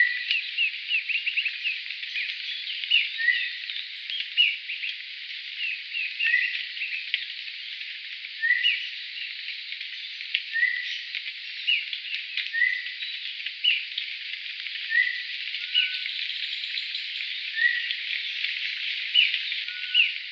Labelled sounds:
Calabarzon Babbler (Sterrhoptilus affinis)
- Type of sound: call
- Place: Real, Quezon, Calabarzon, Philippines
- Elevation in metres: 700
- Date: 2020-01-31 10:30
- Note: Small group moving with feeding flock just in from the road